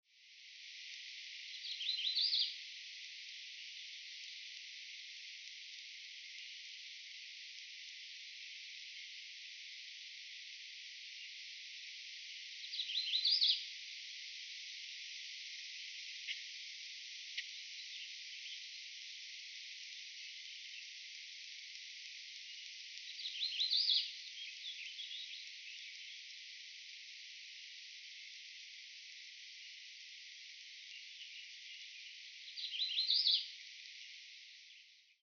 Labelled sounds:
Magnolia Warbler (Setophaga magnolia)
- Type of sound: song
- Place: Valemount (general), British Columbia, Canada
- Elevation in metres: 800
- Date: 2014-06-10 19:30